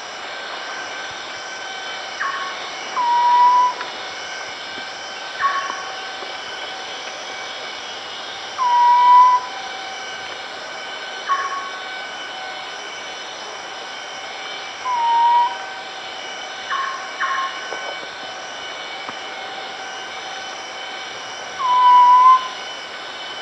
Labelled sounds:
Green Broadbill (Calyptomena viridis)
- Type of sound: call